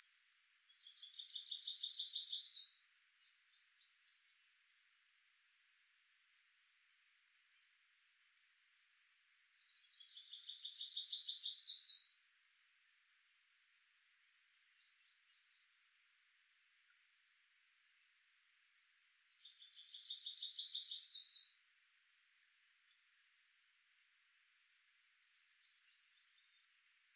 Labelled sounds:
MacGillivray's Warbler (Geothlypis tolmiei)
- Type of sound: song
- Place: Conrad, Yukon, Canada
- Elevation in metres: 750
- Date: 2021-06-21 04:00